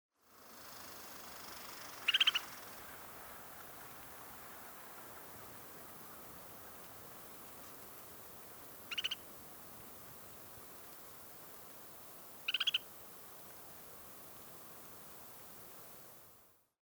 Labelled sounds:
Snow Bunting (Plectrophenax nivalis)
- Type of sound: call
- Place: Forest Road 152 area, off of Gunflint Trail, Superior National Forest (near Grand Marais), Cook County, Minnesota, United States
- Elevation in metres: 550
- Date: 2014-10-28 10:27
- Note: pair of foraging birds on a large gravel covered opening in the forest